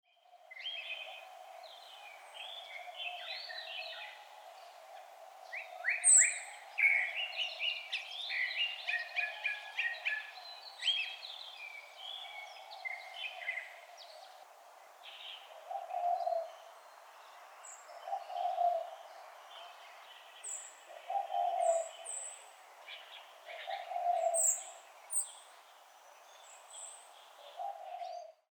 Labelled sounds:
Pale Thrush (Turdus pallidus)
- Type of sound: call
- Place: Tianlin Community, Shanghai, China
- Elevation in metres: 10
- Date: 2022-03-30 06:00